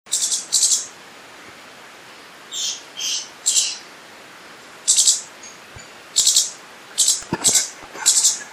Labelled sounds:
Star-throated Antwren (Rhopias gularis)
- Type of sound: song
- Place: Trilha dos Tucanos, Tapirai, São Paulo, Brazil
- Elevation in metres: 750
- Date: 2018-09-09 11:55